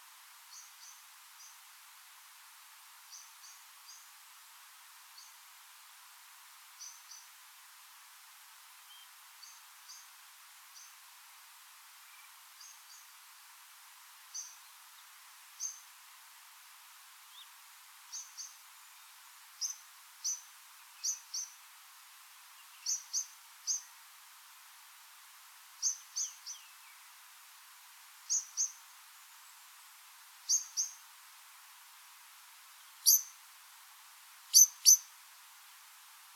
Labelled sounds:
Common Blackbird (Turdus merula)